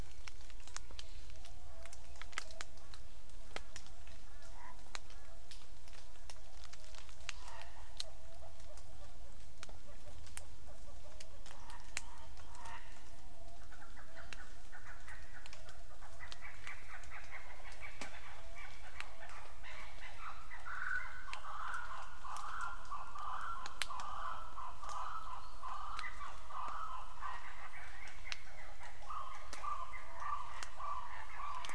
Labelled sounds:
Blue-winged Kookaburra (Dacelo leachii)
- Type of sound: song
- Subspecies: leachii
- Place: NBF08, Kakadu, West Arnhem Shire, Northern Territory, Australia
- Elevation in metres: 40
- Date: 2018-04-19 6:50
- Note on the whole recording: 1-2 birds calling while a bushfire burns through the site